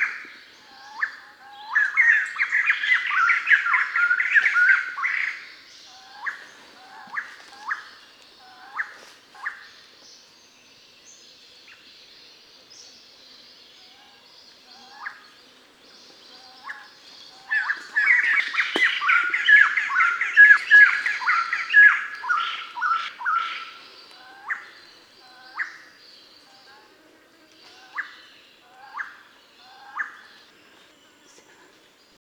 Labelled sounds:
White-crested Laughingthrush (Garrulax leucolophus)
- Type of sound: call